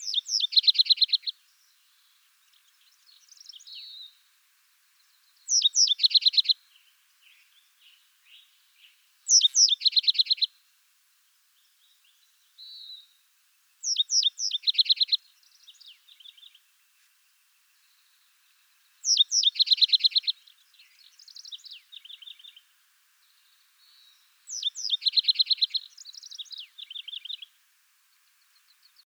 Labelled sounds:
Yellow-eyed Junco (Junco phaeonotus)
- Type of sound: song